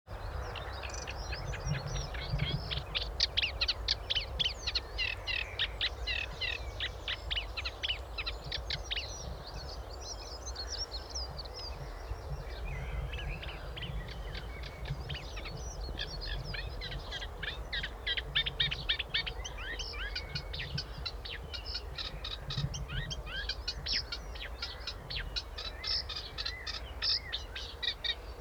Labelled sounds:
Eurasian Reed Warbler (Acrocephalus scirpaceus)
- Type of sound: song
- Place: Annacroft, Monaghan, County Monaghan, Ireland
- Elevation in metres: 30
- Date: 2022-05-14 15:00